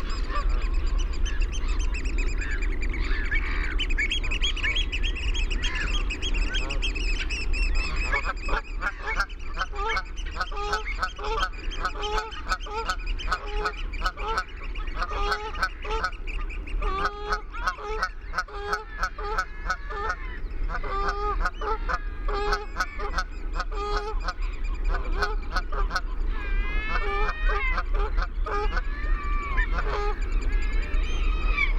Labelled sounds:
Canada Goose (Branta canadensis)
- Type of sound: call